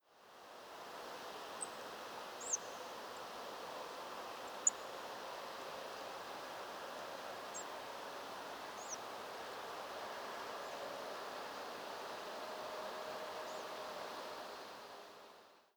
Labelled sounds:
Hawfinch (Coccothraustes coccothraustes)
- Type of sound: nocturnal flight call
- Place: Tarnos, Landes, Nouvelle-Aquitaine, France
- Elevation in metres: 40
- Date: 2021-10-14 05:25